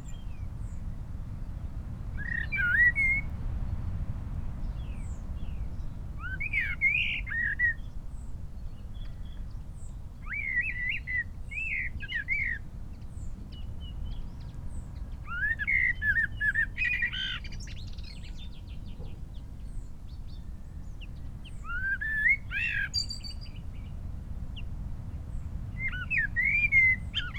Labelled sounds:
Common Blackbird (Turdus merula)
- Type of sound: song